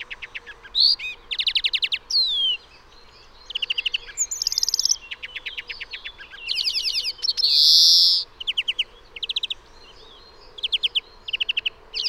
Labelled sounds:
European Greenfinch (Chloris chloris)
- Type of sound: song